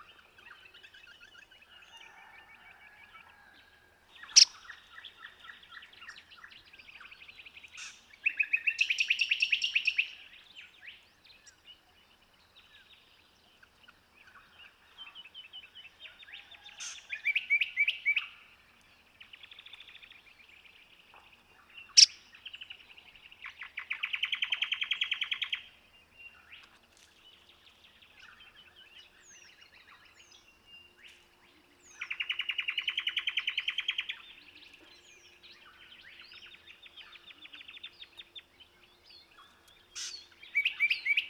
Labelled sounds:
New Caledonian Thicketbird (Cincloramphus mariae)
- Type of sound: call